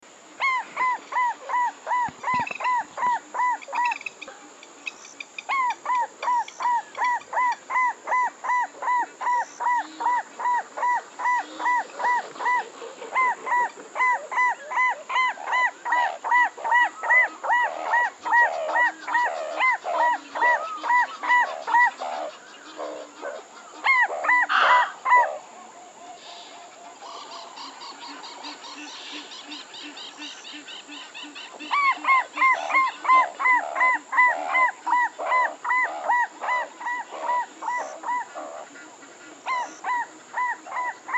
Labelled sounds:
African Jacana (Actophilornis africanus)
- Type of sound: call
- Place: Lake Manyara National Park, road loop to lake, Babati, Arusha, Tanzania
- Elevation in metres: 950
- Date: 2017-10-31 07:40